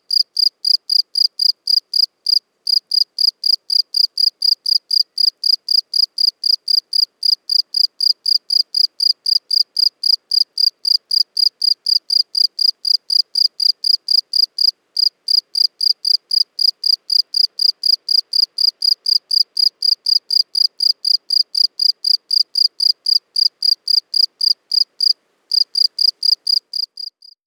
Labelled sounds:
Field Cricket (Gryllus campestris)
- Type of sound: calling song